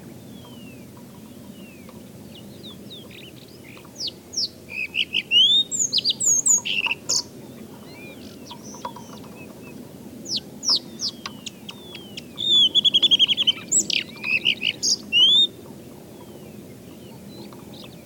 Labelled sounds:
Sabota Lark (Calendulauda sabota)
- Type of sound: song